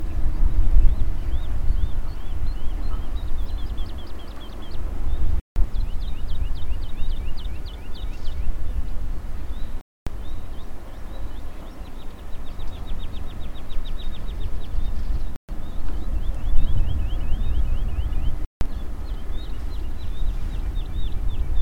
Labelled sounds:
Woodlark (Lullula arborea)
- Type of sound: song
- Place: Alt Camp (near El Pla de Santa Maria), Tarragona, Catalunya, Spain
- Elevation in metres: 320
- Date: 2020-09-09 11:00
- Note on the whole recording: shortened intervals marked by inserting silences